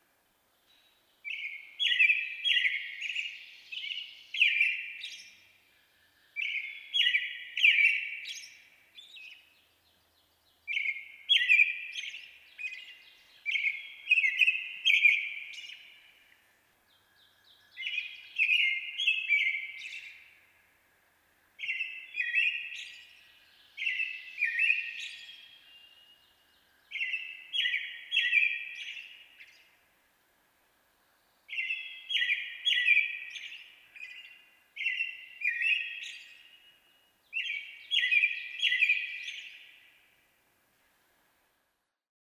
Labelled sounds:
American Robin (Turdus migratorius)
- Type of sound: song